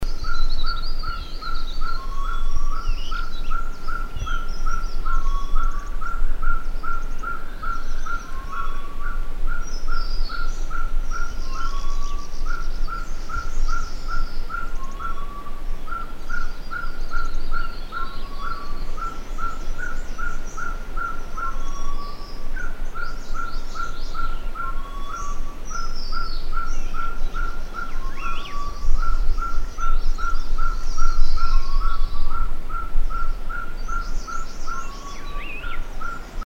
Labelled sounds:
Hill Partridge (Arborophila torqueola)
- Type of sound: agitated calls
- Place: Eaglenest Wildlife Sanctuary, Arunachal Pradesh, India
- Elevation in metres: 2800
- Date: 2011-04-22 14:00
- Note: calling in response to playback